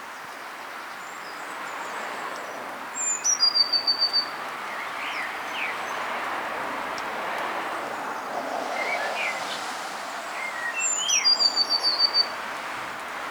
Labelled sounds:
Eurasian Blue Tit (Cyanistes caeruleus)
- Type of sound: song